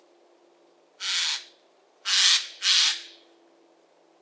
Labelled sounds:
Eurasian Jay (Garrulus glandarius)
- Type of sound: call
- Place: Dahme-Spreewald (near Heidesee), Brandenburg, Germany
- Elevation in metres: 40
- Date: 2020-11-12 09:02